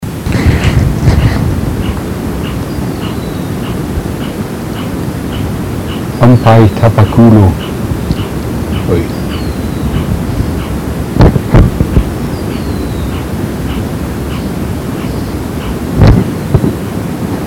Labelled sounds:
Ampay Tapaculo (Scytalopus whitneyi)
- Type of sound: song, alternate song
- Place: Apurímac: Bosque Ampay: Las Cuevas 3650 m, Peru
- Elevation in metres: 3650
- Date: 1989-11-16 18:00